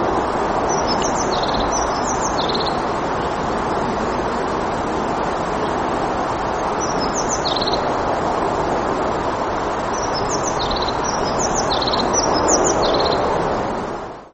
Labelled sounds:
European Crested Tit (Lophophanes cristatus)